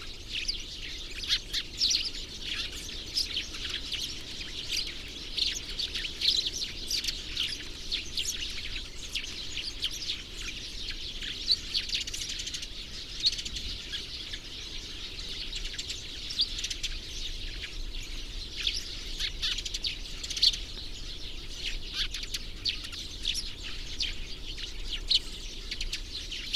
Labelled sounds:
Eurasian Tree Sparrow (Passer montanus)
- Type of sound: call